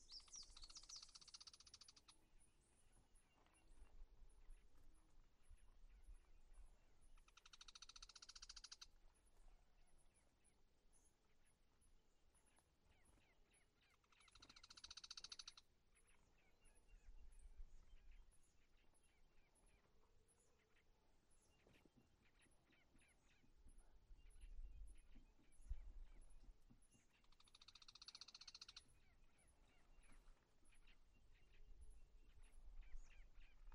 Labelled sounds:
Flammulated Treehunter (Thripadectes flammulatus)
- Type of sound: song